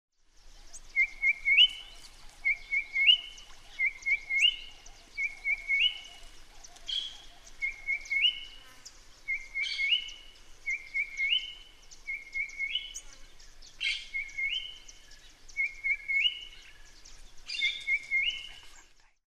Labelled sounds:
Orange-breasted Bushshrike (Chlorophoneus sulfureopectus)
- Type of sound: song
- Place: Mole National Park, Ghana
- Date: 2022-03-17 07:00